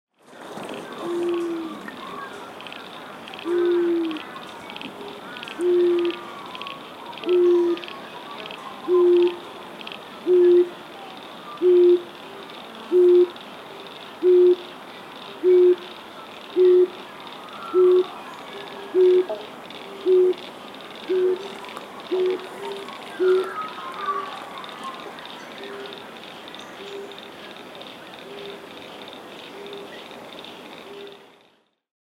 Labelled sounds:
Brush Bronzewing (Phaps elegans)
- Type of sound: song
- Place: Goldie Bushland Reserve, Macedon Ranges Shire, Victoria, Australia
- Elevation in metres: 480
- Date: 2020-10-20 09:00